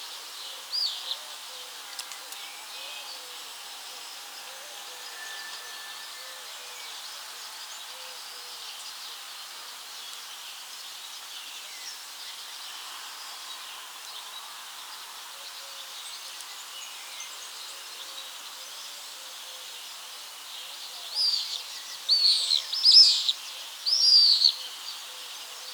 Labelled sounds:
Pallid Swift (Apus pallidus)
- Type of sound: flight call
- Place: Port-Vendres, Pyrénées-Orientales, Occitanie, France
- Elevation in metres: 50
- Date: 2018-05-20 06:30